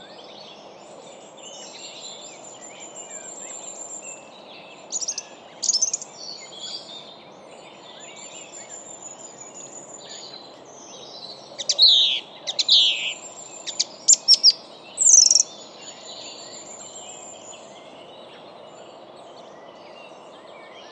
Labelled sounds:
Song Thrush (Turdus philomelos)
- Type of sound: song